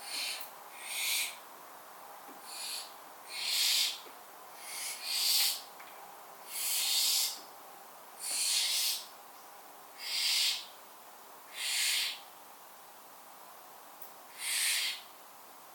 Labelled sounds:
Western Barn Owl (Tyto alba)